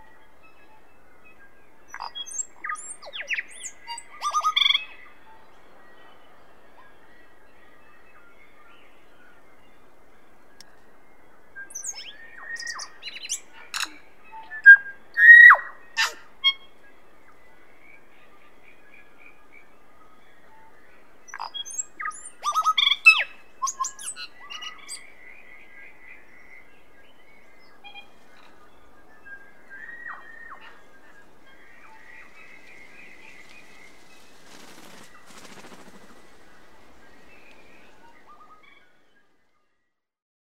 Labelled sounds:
Tui (Prosthemadera novaeseelandiae)
- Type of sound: song